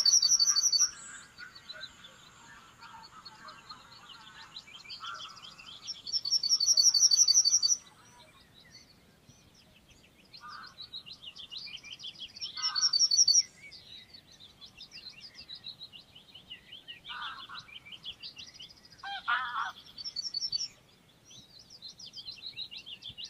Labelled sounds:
Yellowhammer (Emberiza citrinella)
- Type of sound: song